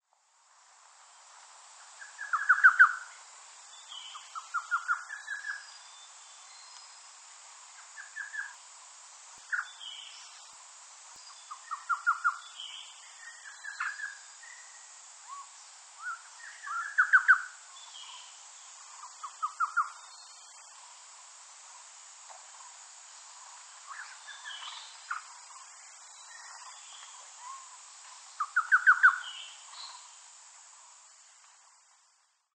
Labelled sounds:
Orange-breasted Trogon (Harpactes oreskios)
- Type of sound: duet
- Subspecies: uniformis
- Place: The Gap, Selangor, Malaysia
- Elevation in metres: 850
- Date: 2023-06-24 07:30